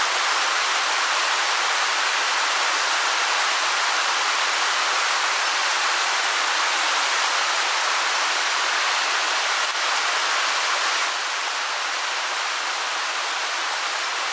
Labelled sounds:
White-capped Dipper (Cinclus leucocephalus)
- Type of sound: call